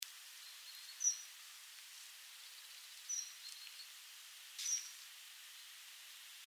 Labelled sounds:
Dunnock (Prunella modularis)
- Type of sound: call
- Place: Police, Zachodniopomorskie, Poland
- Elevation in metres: 0
- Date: 2024-01-14 08:00